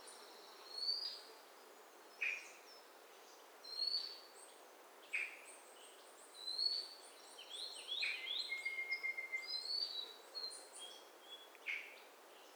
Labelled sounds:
Rufous-capped Babbler (Cyanoderma ruficeps)
- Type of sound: song